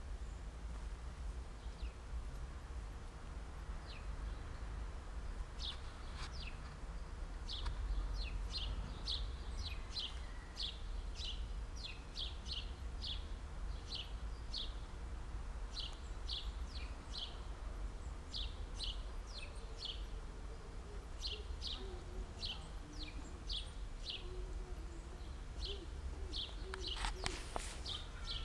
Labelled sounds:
House Sparrow (Passer domesticus)
- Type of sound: call, song
- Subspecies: domesticus
- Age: adult
- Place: Gmina Kęty (near Kęty), Powiat oświęcimski, Małopolskie, Poland
- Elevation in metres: 280
- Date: 2022-01-31 14:30